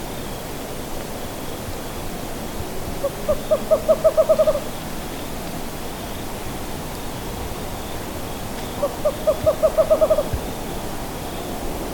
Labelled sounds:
Western Screech Owl (Megascops kennicottii)
- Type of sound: call